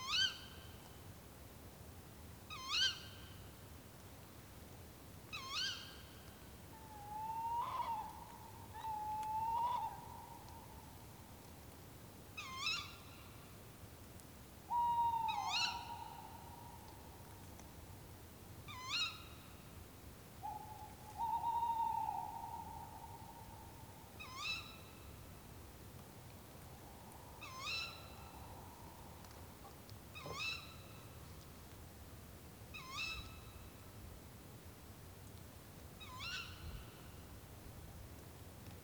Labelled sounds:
Tawny Owl (Strix aluco)